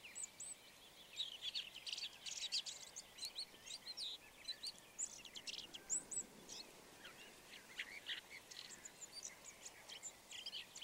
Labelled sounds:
Red-backed Shrike (Lanius collurio)